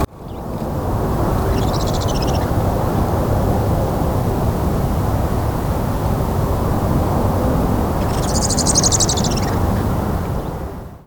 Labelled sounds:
Buff-winged Cinclodes (Cinclodes fuscus)
- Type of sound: call, drumming
- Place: Tranque La Cadellada, Batuco, Región Metropolitana, Chile
- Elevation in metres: 500
- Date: 2019-06-23 11:30